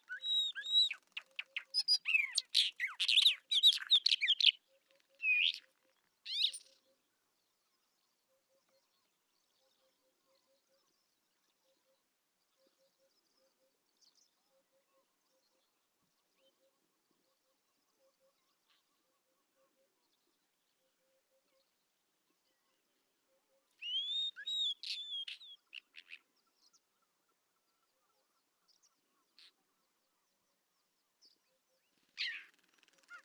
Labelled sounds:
Isabelline Wheatear (Oenanthe isabellina)
- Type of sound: song